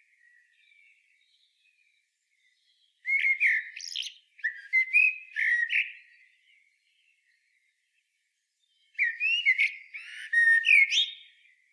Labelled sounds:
Common Blackbird (Turdus merula)
- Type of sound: song